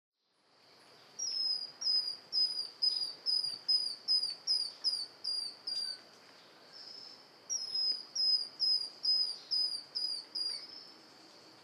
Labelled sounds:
White-eyed Stipplethroat (Epinecrophylla leucophthalma)
- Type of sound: song
- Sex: male
- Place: Sinop, Mato Grosso, Brazil
- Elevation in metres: 360
- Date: 2016-08-01 18:00